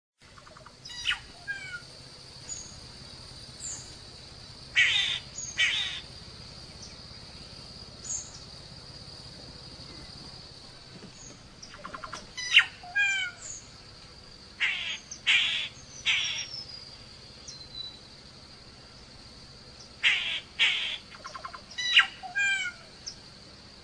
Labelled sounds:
Solitary Cacique (Cacicus solitarius)
- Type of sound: call, song
- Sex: female, male
- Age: juvenile
- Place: Estancias Cuenca, Felipe Yofre, Mercedes, Corrientes, Argentina
- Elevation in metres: 70
- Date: 1998-05-13 07:30
- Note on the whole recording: Songs and calls of 3 Solitary caciques roosting in a dense patch of Asian bamboo. In background songs of White-browed warblers. The same cacique trio (judging by the songs) was recorded in the evening at this same site